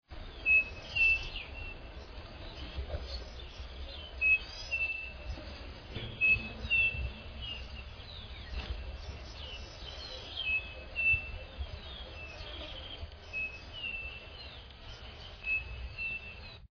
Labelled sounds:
Striped Cuckoo (Tapera naevia)
- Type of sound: call, song
- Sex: female, male
- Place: Parque Nacional El Palmar, Colón, Entre Ríos, Argentina
- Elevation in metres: 30
- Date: 1984-10-24 11:00
- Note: Calls of 2-3 cuckoos in open native woodland